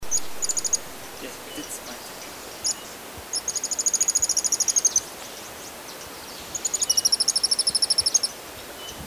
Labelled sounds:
Brown-capped Tit-Spinetail (Leptasthenura fuliginiceps)
- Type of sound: song
- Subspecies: paranensis
- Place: Yavi, Jujuy, Argentina
- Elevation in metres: 3550
- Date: 2009-03-11
- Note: Short, rattling song, guide in the background confirming ID